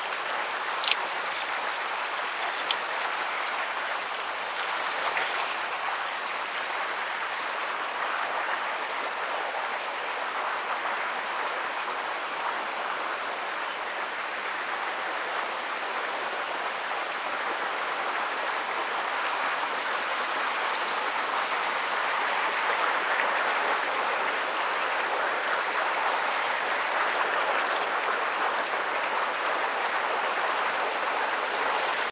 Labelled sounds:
Rufous Sibia (Heterophasia capistrata)
- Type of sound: call